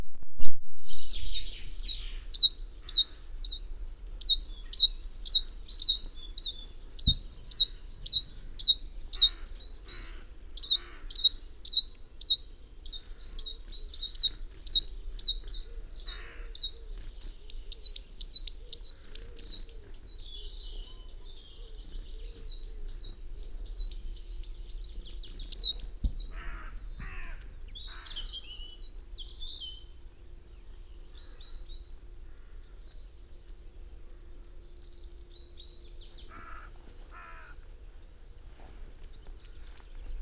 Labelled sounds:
Coal Tit (Periparus ater)
- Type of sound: song
- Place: Ryedale District (near West Lutton), North Yorkshire, England, United Kingdom
- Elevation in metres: 100
- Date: 2012-02-26 07:19